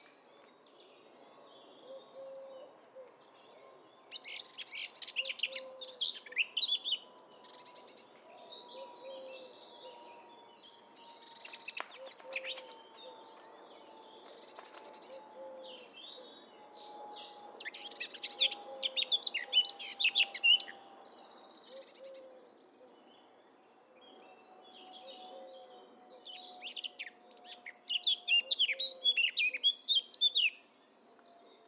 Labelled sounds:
Eurasian Blackcap (Sylvia atricapilla)
- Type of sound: song